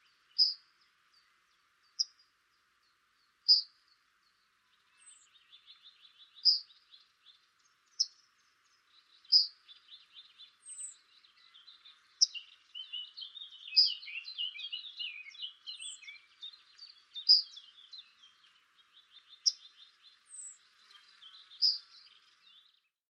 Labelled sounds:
Yellowhammer (Emberiza citrinella)